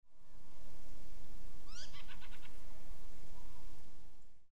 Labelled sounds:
Fieldfare (Turdus pilaris)
- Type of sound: call
- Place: Akcja Siemianowka Bird Ringing Station (near Siemianowka), Podlaskie Voivodeship, Poland
- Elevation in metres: 150
- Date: 2020-10-18 05:00